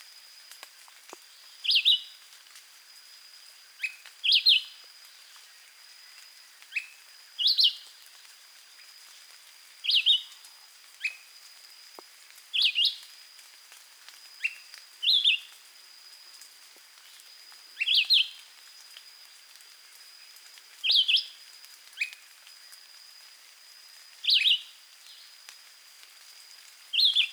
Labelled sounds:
Chivi Vireo (Vireo chivi)
- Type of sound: song